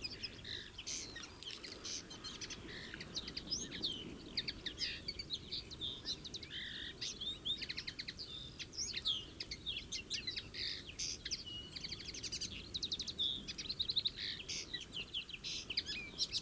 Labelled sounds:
Common Linnet (Linaria cannabina)
- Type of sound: song